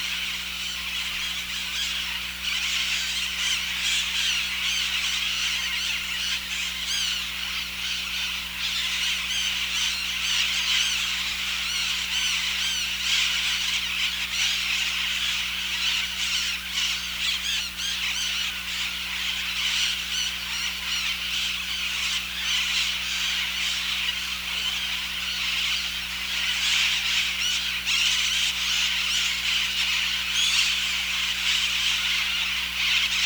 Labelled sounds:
Blue-crowned Parakeet (Thectocercus acuticaudatus)
- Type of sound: flight call